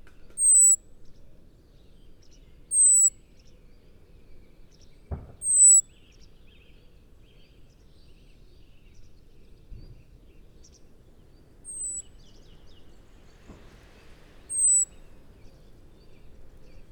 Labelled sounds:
Song Thrush (Turdus philomelos)